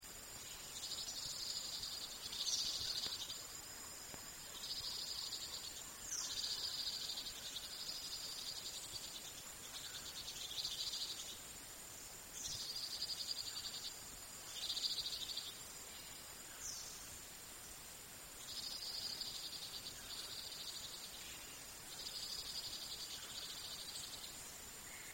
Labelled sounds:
Blue-crowned Manakin (Lepidothrix coronata)
- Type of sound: call
- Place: El Chorogo, Puerto Armuelles, Chiriquí, Panama
- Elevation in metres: 300
- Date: 2011-03-07 17:30
- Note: Excited birds at bathing spot